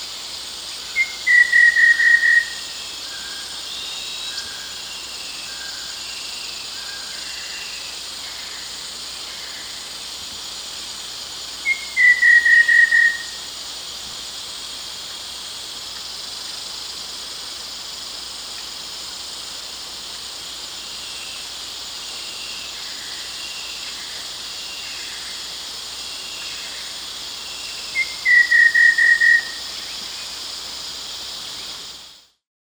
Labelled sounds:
White-rumped Robin (Peneothello bimaculata)
- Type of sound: song